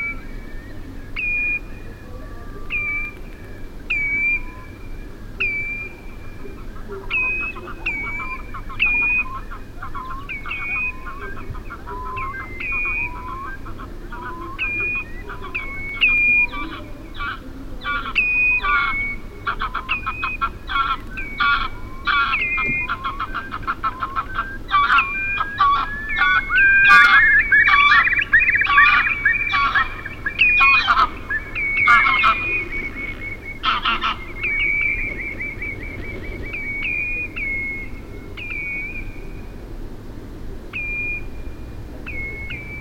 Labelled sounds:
Common Greenshank (Tringa nebularia)
- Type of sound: call